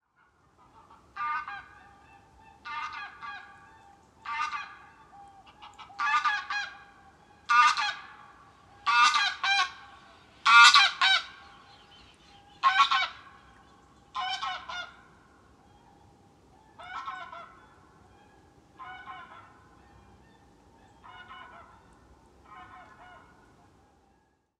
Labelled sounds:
Greylag Goose (Anser anser)
- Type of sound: flight call
- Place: Yttertavle, Umeå, Västerbottens län, Sweden
- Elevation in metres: 10
- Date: 2024-04-17 10:00